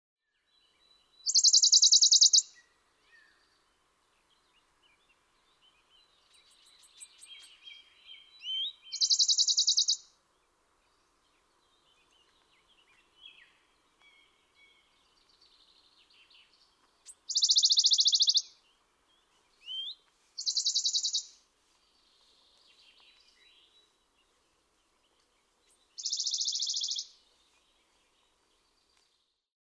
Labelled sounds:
Western Bonelli's Warbler (Phylloscopus bonelli)
- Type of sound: aberrant, call, song
- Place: Arrondissement Turnhout (near Herselt), Antwerp, Flanders, Belgium
- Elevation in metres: 20
- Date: 2022-05-09 08:00
- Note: Presumably hybrid bird (with Wood Warbler). Vocally, high-pitched intro notes to some song phrases and atypical rising call note are indicative of possible hybrid origin